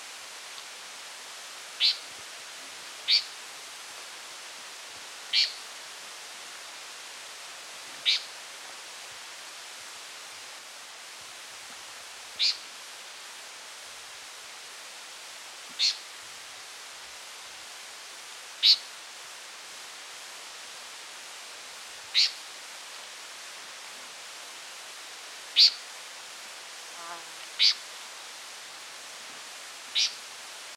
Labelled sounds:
Pale-browed Treehunter (Cichlocolaptes leucophrus)
- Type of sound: call